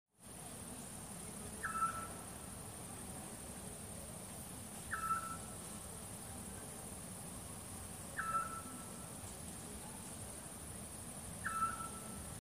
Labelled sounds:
Eurasian Scops Owl (Otus scops)
- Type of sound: call
- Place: Valjevo, Serbia
- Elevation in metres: 180
- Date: 2016-07-09
- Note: Habitat: urban. Recording was not altered in any way